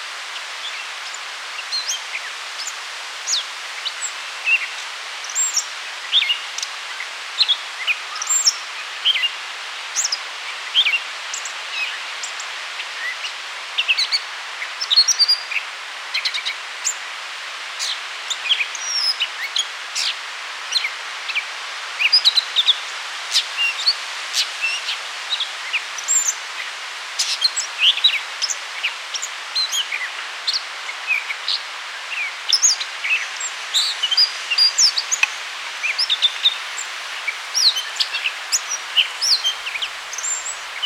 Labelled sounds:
Grey Catbird (Dumetella carolinensis)
- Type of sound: song